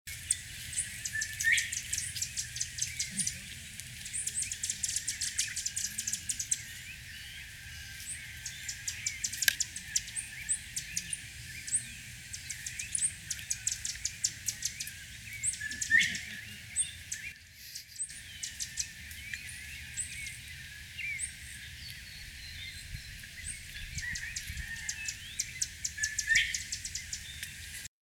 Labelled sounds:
Spot-bellied Bobwhite (Colinus leucopogon)
- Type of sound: call
- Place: El Conacaste, Ciudad Arce, La Libertad, El Salvador
- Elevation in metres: 550
- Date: 2017-05-14 09:30